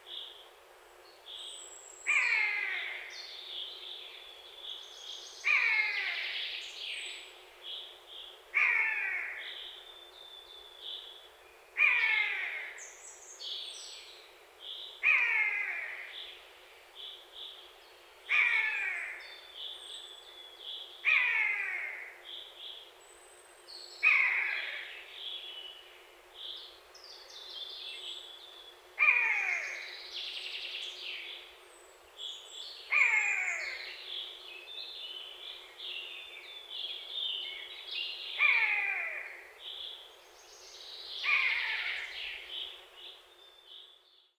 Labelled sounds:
Common Buzzard (Buteo buteo)
- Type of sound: call